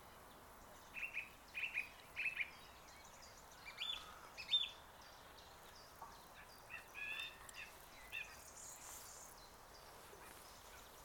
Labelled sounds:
Song Thrush (Turdus philomelos)